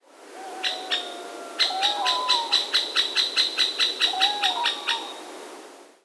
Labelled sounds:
Middle Spotted Woodpecker (Dendrocoptes medius)
- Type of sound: call
- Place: Gmina Białośliwie (near Dębówko Nowe), Powiat pilski, wielkopolskie, Poland
- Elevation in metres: 90
- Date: 2019-08-22 06:19